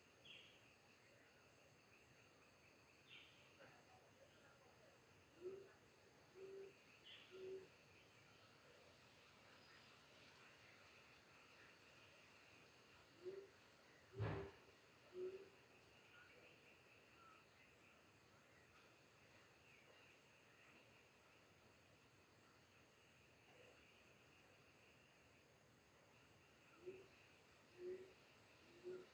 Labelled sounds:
Black-billed Coucal (Centropus bernsteini)